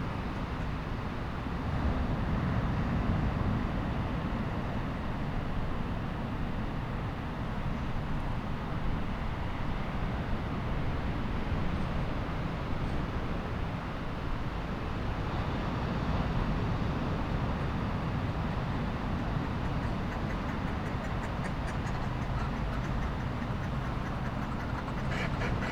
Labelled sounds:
Northern Fulmar (Fulmarus glacialis)
- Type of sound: call